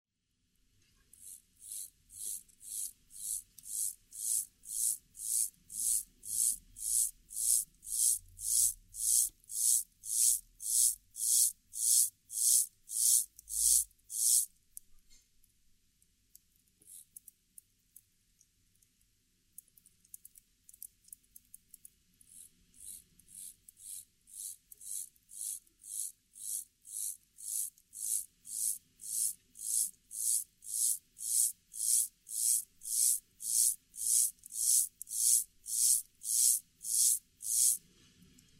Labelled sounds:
Mottled Grasshopper (Myrmeleotettix maculatus)
- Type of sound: calling song
- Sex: male
- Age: adult
- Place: Irvine dunes, United Kingdom
- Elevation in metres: 10
- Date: 2021-08-13 12:00
- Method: studio recording
- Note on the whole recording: Calling song/stridulation from a single captive male Mottled Grasshopper (Myrmeleotettix maculatus) in an insectarium in the presence of females